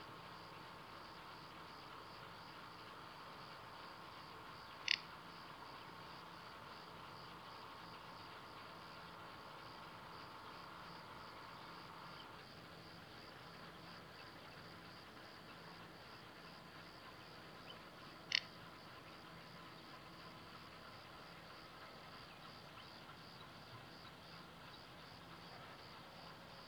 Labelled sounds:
Little Bustard (Tetrax tetrax)
- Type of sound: song